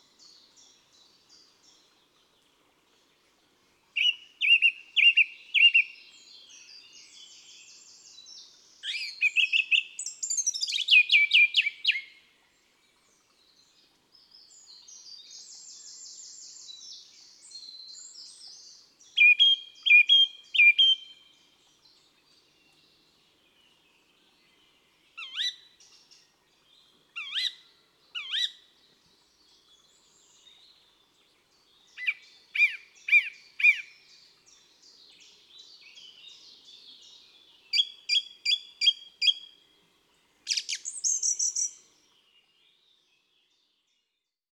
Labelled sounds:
Song Thrush (Turdus philomelos)
- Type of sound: song